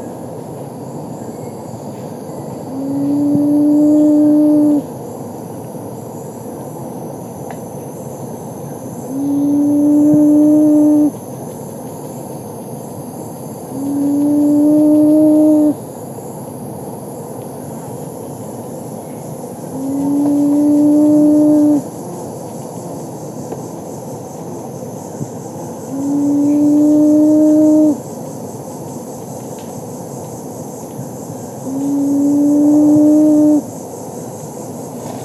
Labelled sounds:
Rufous-vented Ground Cuckoo (Neomorphus geoffroyi)
- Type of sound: song